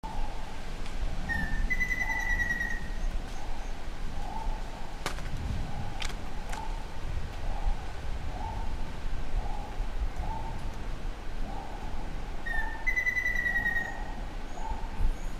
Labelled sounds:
Black-faced Antthrush (Formicarius analis)
- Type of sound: song
- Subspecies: crissalis
- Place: Presidente Figueiredo, Amazonas, Brazil
- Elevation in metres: 40
- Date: 2010-09-30 12:00